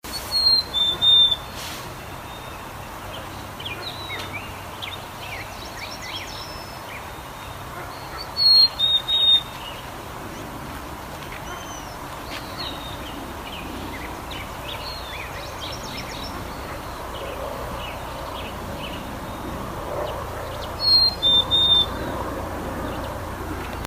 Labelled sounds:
Mountain Chickadee (Poecile gambeli)
- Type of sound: song
- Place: Nevada (near New Washoe City), Washoe County, Nevada, United States
- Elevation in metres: 1600
- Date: 2017-05-18 08:30